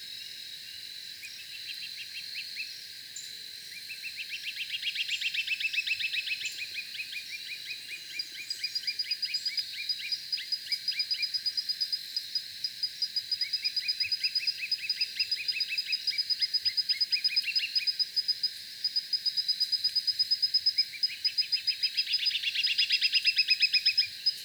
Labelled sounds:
Planalto Woodcreeper (Dendrocolaptes platyrostris)
- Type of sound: song